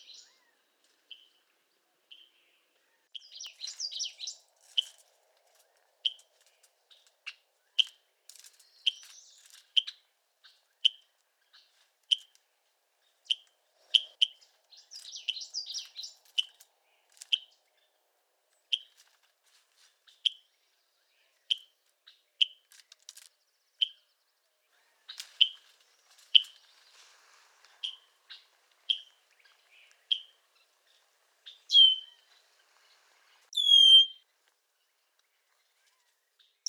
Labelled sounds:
Red-winged Blackbird (Agelaius phoeniceus)
- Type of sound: call